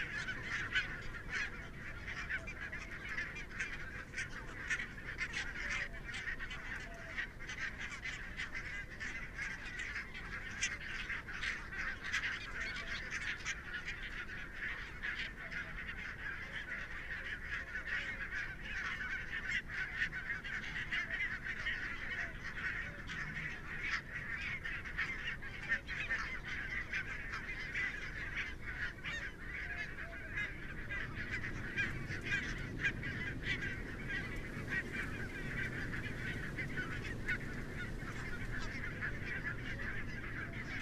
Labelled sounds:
Barnacle Goose (Branta leucopsis)